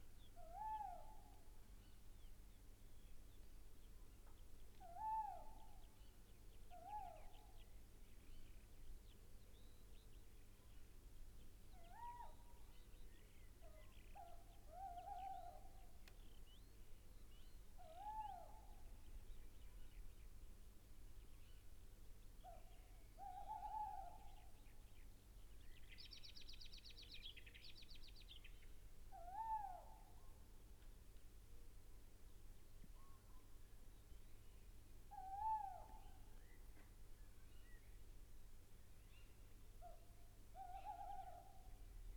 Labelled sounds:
Tawny Owl (Strix aluco)
- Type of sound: call